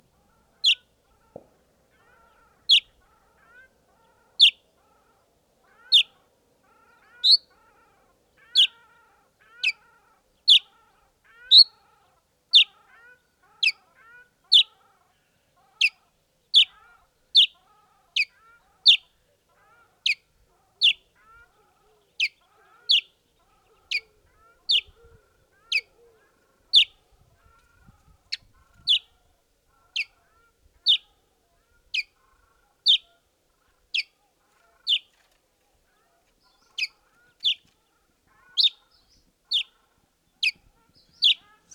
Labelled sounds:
Saxaul Sparrow (Passer ammodendri)
- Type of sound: call
- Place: Topar Village, Almaty Province, Kazakhstan
- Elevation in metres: 360
- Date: 2014-05-17 10:30